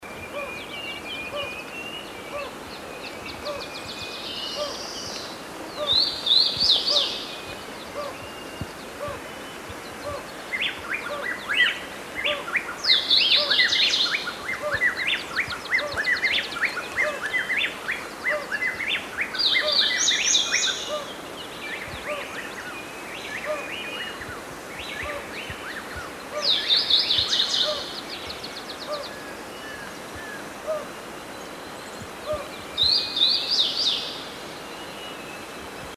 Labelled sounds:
Jocotoco Antpitta (Grallaria ridgelyi)
- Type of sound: song
- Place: Zamora-Chinchipe: Reserva Tapichalaca, Ecuador
- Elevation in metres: 2600
- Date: 2004-10-25 06:30